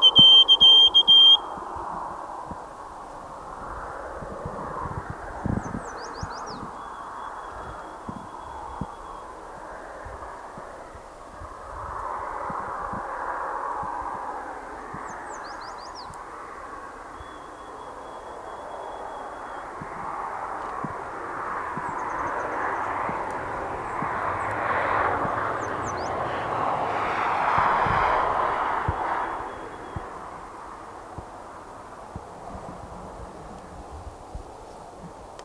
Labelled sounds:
White-throated Sparrow (Zonotrichia albicollis)
- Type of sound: song